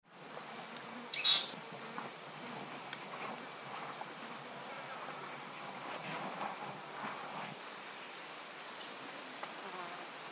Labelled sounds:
Round-tailed Manakin (Ceratopipra chloromeros)
- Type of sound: call
- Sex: male
- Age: adult
- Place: Pantiacolla Lodge, Madre de Dios, Peru
- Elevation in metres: 420
- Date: 2019-09-28 11:15
- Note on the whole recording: Displaying at lek